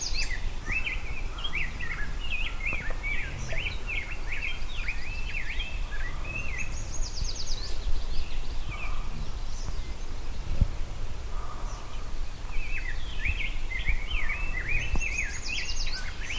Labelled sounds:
Rose-breasted Grosbeak (Pheucticus ludovicianus)
- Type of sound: song
- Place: Ten Mile River Scout Reservation, Narrowsburg, Tusten, New York, United States
- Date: 2013-05-18 6:50